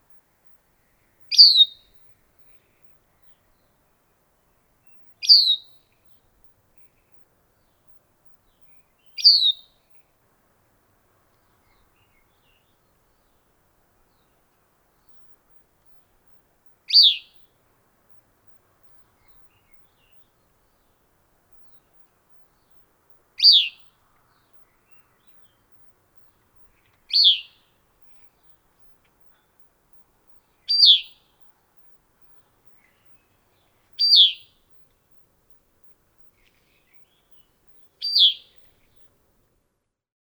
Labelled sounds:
Bicknell's Thrush (Catharus bicknelli)
- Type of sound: call